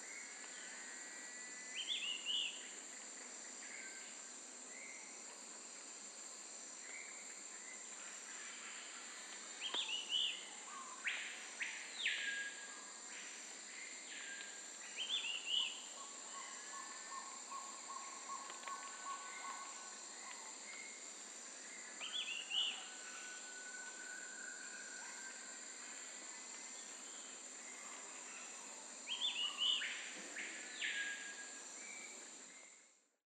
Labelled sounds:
Tiny Tyrant-Manakin (Tyranneutes virescens)
- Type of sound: song